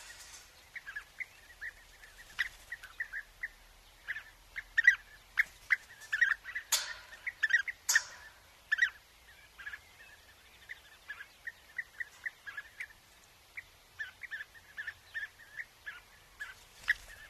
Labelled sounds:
European Bee-eater (Merops apiaster)